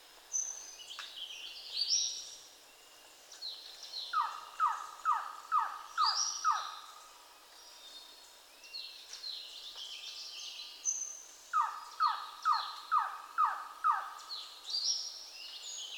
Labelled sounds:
Mountain Trogon (Trogon mexicanus)
- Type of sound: song